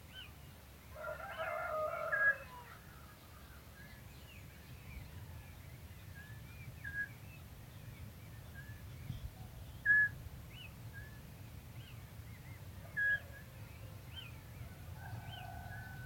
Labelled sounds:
Eurasian Scops Owl (Otus scops)
- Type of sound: song